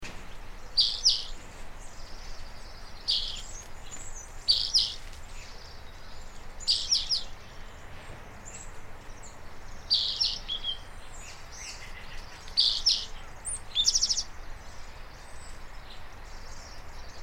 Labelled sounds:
Spotted Towhee (Pipilo maculatus)
- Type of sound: jumbled song
- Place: Swan Lake, Victoria, Vancouver Island, BC, Canada
- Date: 2013-02-26 10:50